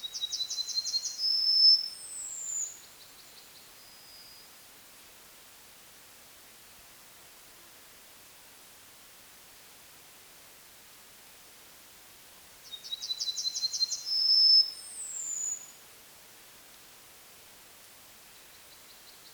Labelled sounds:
Yellowhammer (Emberiza citrinella)
- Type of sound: song